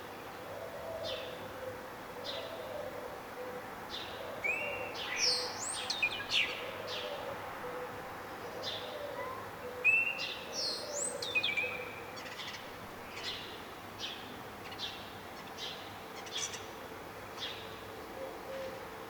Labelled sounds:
Spotless Starling (Sturnus unicolor)
- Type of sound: song
- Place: Valencia city, Comunidad Valenciana, Spain
- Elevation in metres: 10
- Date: 2020-03-28 06:51
- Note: Recorded in the city. Singing from the roof of a nearby building. Unedited